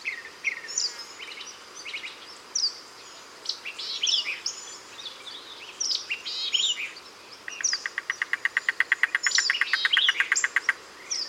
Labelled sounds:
Yellow-billed Cuckoo (Coccyzus americanus)